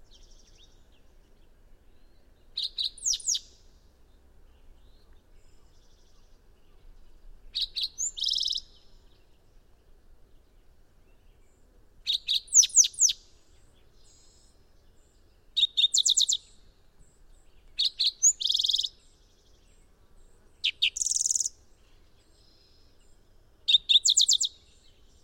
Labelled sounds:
Spotted Towhee (Pipilo maculatus)
- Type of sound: song